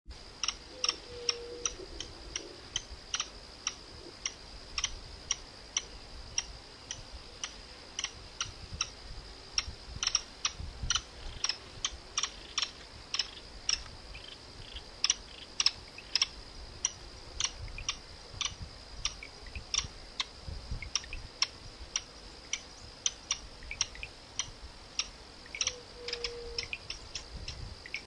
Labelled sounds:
Curve-billed Reedhaunter (Limnornis curvirostris)
- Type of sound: call
- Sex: female, male
- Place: Reserva otamendi, Campana, Buenos Aires, Argentina
- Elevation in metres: 20
- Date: 1998-05-02 10:00
- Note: Calls of one bird of unknown sex, possibly alarmed